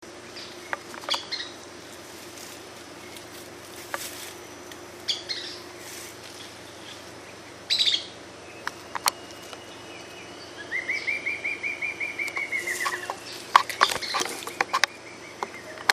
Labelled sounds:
Fork-tailed Tody-Tyrant (Hemitriccus furcatus)
- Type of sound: song
- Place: Caraguatatuba, Caraguatatuba, São Paulo, Brazil
- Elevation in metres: 200
- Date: 2014-11-12 09:30
- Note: No filter; Habitat: small bamboo area, near forest border; position: around 3m above ground